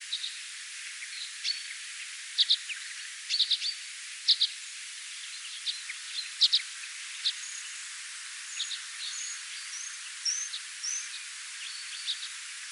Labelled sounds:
Lesser Redpoll (Acanthis cabaret)
- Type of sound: flight call
- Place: Siebentischwald, Augsburg, Bavarian Swabia, Bavaria, Germany
- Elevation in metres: 500
- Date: 2014-10-25 10:00
- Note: the Redpolls around Augsburg are most likely "Lesser Redpolls (ssp. cabaret)"...they are coming here in the lower areas of south germany -from their breeding habitats 'Allgäu Alps'- in the winter-months!! << -In a "River-side-forest area" in mixed forest